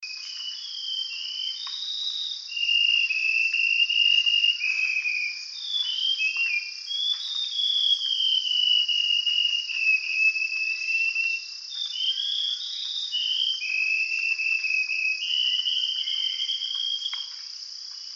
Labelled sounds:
Black Shama (Copsychus cebuensis)
- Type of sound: song
- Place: Tabunan Forest, Cebu, Central Visayas, Philippines
- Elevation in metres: 500
- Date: 2016-05-15 07:00